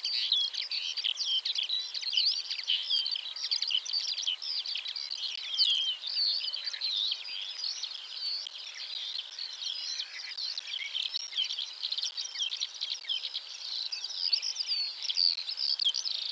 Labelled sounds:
Calandra Lark (Melanocorypha calandra)
- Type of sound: song